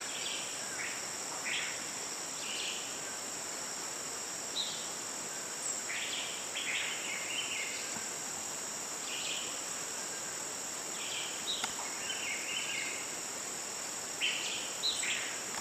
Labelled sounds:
Olivaceous Elaenia (Elaenia mesoleuca)
- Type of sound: song
- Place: Ponte Serrada, Santa Catarina, Brazil
- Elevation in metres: 1000
- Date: 2014-01-25 09:00